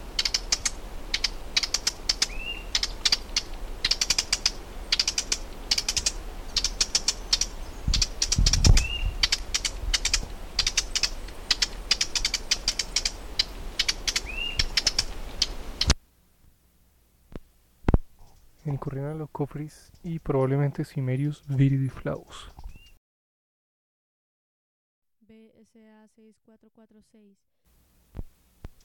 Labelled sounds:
Grey-breasted Wood Wren (Henicorhina leucophrys)